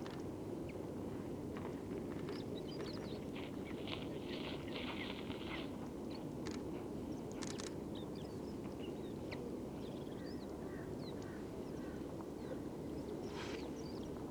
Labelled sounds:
Horned Lark (Eremophila alpestris)
- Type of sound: song